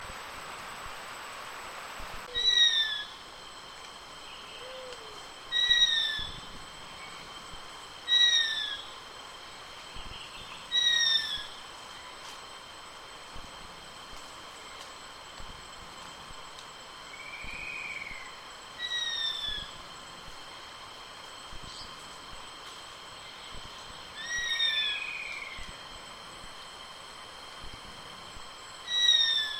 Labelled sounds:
Black-capped Lory (Lorius lory)
- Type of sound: call
- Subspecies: viridicrissalis
- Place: Dabra, Southern Mamberamo basin, Papua, Indonesia
- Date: 2000-09-04 09:05